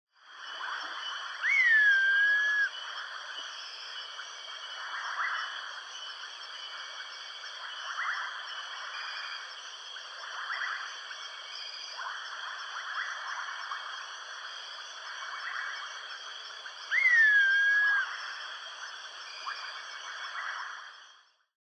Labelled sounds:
Lizard Buzzard (Kaupifalco monogrammicus)
- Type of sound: call
- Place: Mutinondo Wilderness area, Northern Province, Zambia
- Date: 2017-12-13 16:30